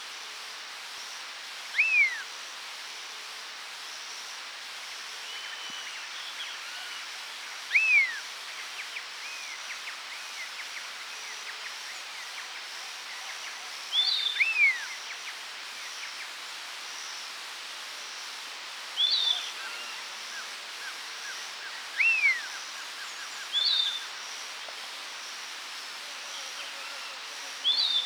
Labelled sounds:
Large Elaenia (Elaenia spectabilis)
- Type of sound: call
- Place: Rio Araguaia, Parque Estadual do Cantão, Pium, Tocantins, Brazil
- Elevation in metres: 170
- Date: 1999-09-25 8:10
- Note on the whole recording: DCB 285-9